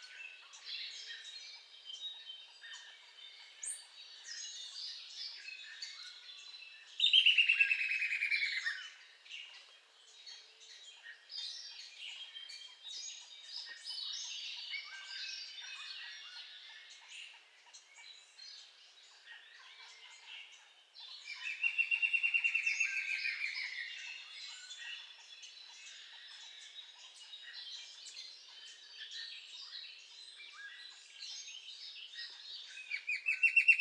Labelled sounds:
Ivory-billed Woodcreeper (Xiphorhynchus flavigaster)
- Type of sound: song